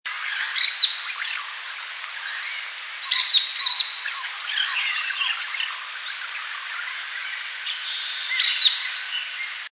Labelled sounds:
Cuban Parakeet (Psittacara euops)
- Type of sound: call
- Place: Finca La Belen, Camaguey, Cuba
- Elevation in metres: 120
- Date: 2011-04-07 09:30